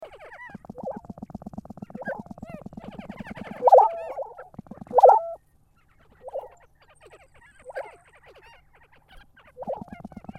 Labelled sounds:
Lesser Prairie Chicken (Tympanuchus pallidicinctus)
- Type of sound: lekking
- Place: Prowers County, Colorado, United States
- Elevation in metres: 1115
- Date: 2012-05-05 06:30
- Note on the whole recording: various sounds from a lek with ~19 males. Foot stomping especially evident in this cut, often leading into the bubbly 'boom' calls. The loud, short raucous series given as the bird performed a 'flutter jump', while the quieter, more nasal series (mostly from off-target birds) given as two would face off while on the ground. Occasional other loud calls given from birds near the mic in response to other birds approaching their territory. This is an exceprt from a 3hr cut when I left my mic on the lek; the closest birds in this cut are about 1m from the mic